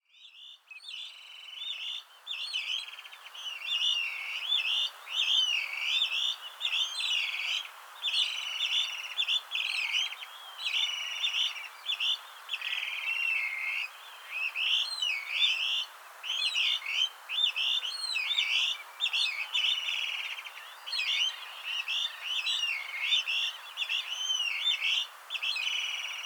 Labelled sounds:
Plumbeous Rail (Pardirallus sanguinolentus)
- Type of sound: call, whisper call
- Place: Humedal de Mantagua, Valparaiso, Región de Valparaíso, Chile
- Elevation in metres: 10
- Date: 2022-04-09 17:30